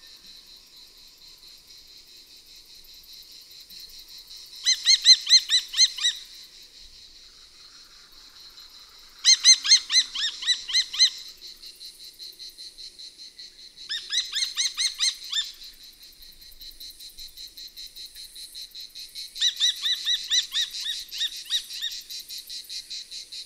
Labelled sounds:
Common Kestrel (Falco tinnunculus)